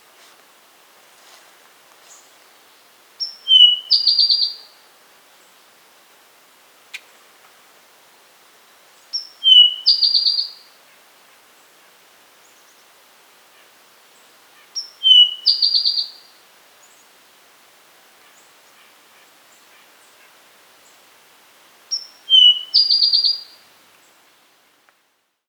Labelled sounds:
Eastern Towhee (Pipilo erythrophthalmus)